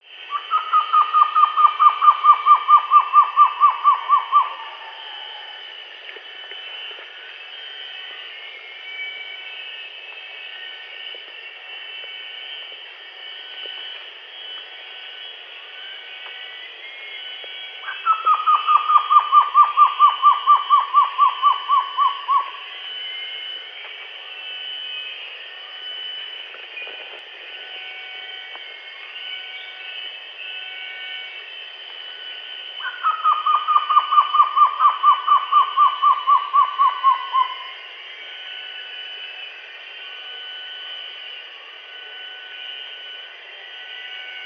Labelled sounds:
Diard's Trogon (Harpactes diardii)
- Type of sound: song
- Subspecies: sumatranus
- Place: Besitang, Kabupaten Langkat, Sumatera Utara, Indonesia
- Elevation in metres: 70
- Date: 2017-04-28 09:08
- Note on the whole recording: Recording equipment: Marantz PMD-661 mkIII / Sennheiser ME 67 Recording modified with Audacity 2.2.0: - normalized (-0.50 dB) - high pass filter (400 Hz / rolloff 48 dB) - low pass filter (3000 Hz / rolloff 48 dB) - fade in /fade out